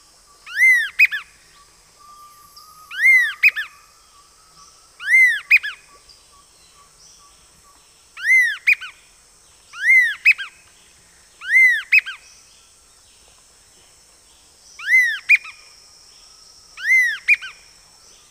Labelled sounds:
White-rumped Sirystes (Sirystes albocinereus)
- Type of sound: song